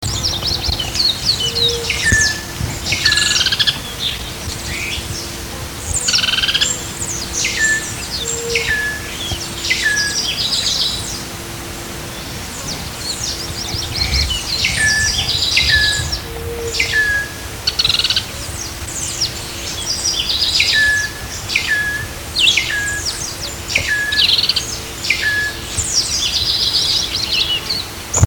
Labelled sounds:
Black-and-white Tanager (Conothraupis speculigera)
- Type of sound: song
- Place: Sabanilla, Loja, Ecuador
- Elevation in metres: 300
- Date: 2007-04-02 11:00